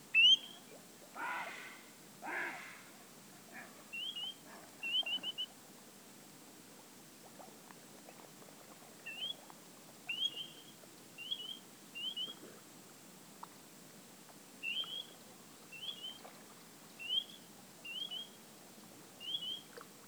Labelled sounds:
Grey-tailed Tattler (Tringa brevipes)